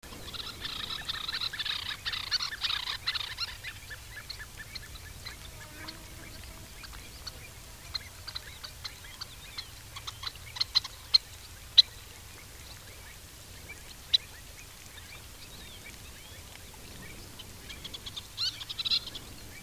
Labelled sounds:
Little Tern (Sternula albifrons)
- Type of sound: flight call
- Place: salinas de bonanza, sanlúcar de barrameda, cádiz, andalucía, Spain
- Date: 2016-06-18